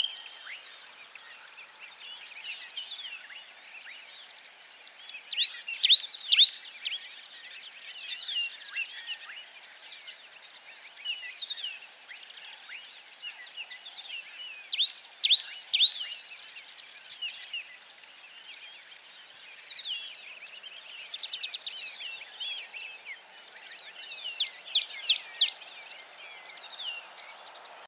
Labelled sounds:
Golden-breasted Bunting (Emberiza flaviventris)
- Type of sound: song